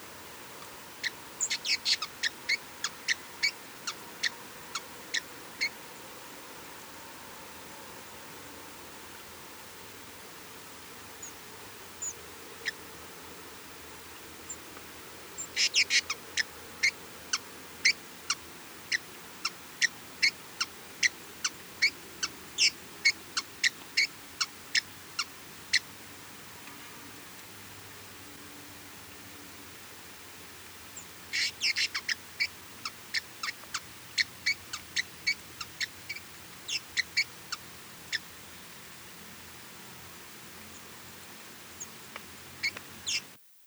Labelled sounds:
Hooded Visorbearer (Augastes lumachella)
- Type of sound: song